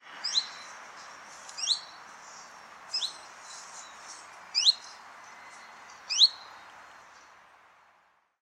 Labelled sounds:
Common Chiffchaff (Phylloscopus collybita)
- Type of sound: call
- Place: Rua Luís Campos, São Vicente, Braga, Portugal
- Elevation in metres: 180
- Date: 2024-01-07 12:12